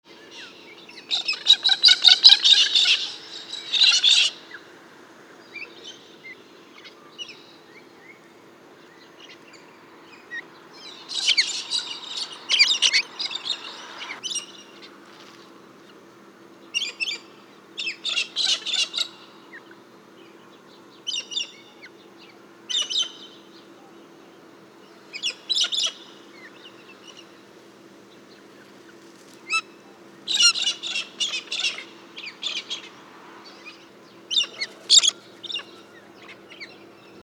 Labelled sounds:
Galah (Eolophus roseicapilla)
- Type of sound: call
- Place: Beuadesert, Qld, Australia
- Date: 2011-12-30 05:16